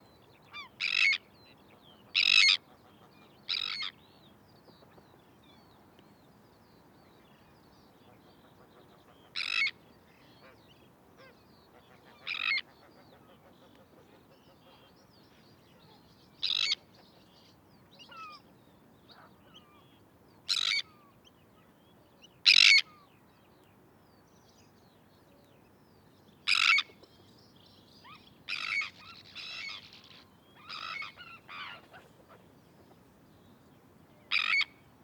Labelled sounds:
Sandwich Tern (Thalasseus sandvicensis)
- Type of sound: flight call
- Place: East Chevington, Northumberland, England, United Kingdom
- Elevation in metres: 0
- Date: 2007-06-01 09:30